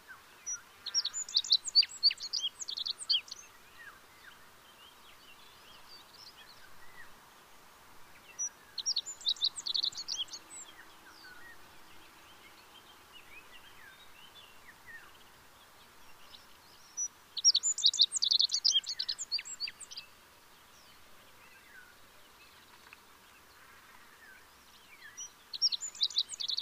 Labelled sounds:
Rock Bunting (Emberiza cia)
- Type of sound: song